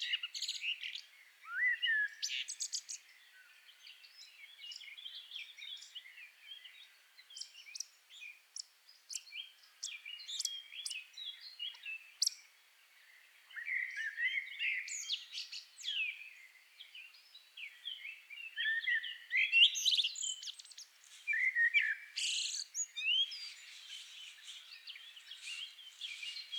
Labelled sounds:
Common Blackbird (Turdus merula)
- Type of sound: song